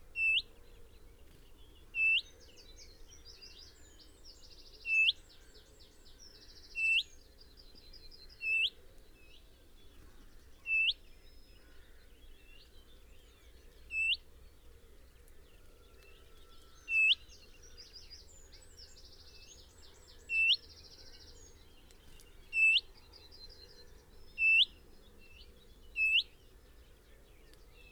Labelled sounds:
Willow Warbler (Phylloscopus trochilus)
- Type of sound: call